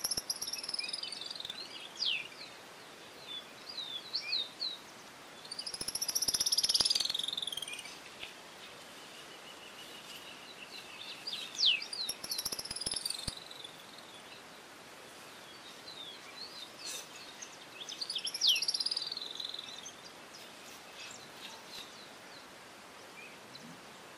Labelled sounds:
Stripe-crowned Spinetail (Cranioleuca pyrrhophia)
- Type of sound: song